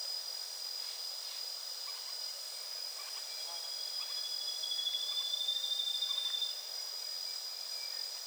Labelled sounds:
Trilling Cisticola (Cisticola woosnami)
- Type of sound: song
- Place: Kitwe, Copperbelt Province, Zambia
- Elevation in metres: 1200
- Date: 2019-09-30 09:00